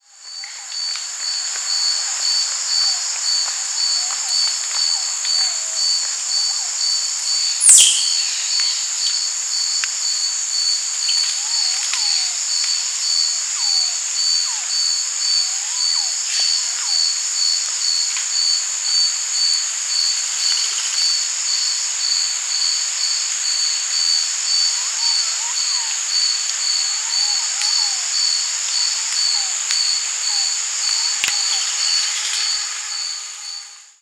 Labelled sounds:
Thick-billed Green Pigeon (Treron curvirostra)
- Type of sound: song
- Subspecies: curvirostra
- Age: adult
- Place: Central Catchment Nature Reserve, Singapore
- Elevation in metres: 60
- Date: 2020-08-10 18:30